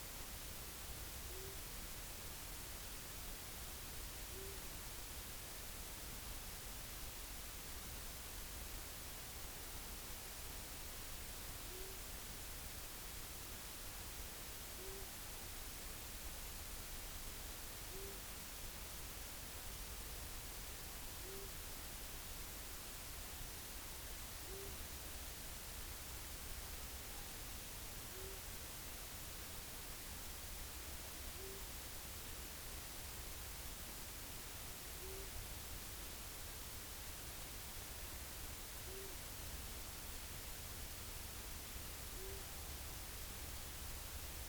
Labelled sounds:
Long-eared Owl (Asio otus)
- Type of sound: song